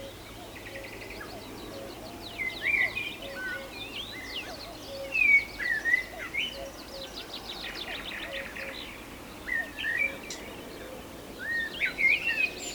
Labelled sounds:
Common Blackbird (Turdus merula)
- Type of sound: song